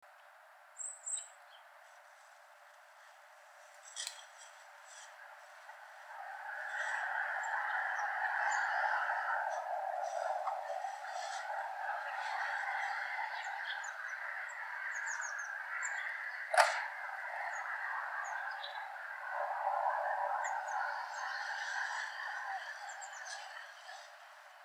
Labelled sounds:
Common Blackbird (Turdus merula)
- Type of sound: call
- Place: Bobingen / Schwettinger -in Bayern, Germany
- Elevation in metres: 516
- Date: 2020-01-04 12:30